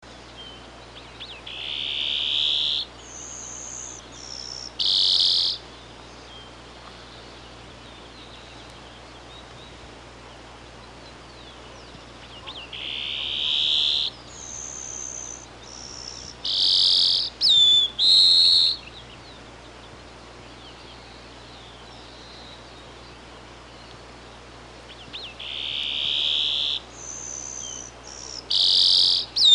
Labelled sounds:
Plain-colored Seedeater (Catamenia inornata)
- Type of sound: song
- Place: Cusco surroundings - Santa Maria, Peru
- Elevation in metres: 3480
- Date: 2006-01-20 09:00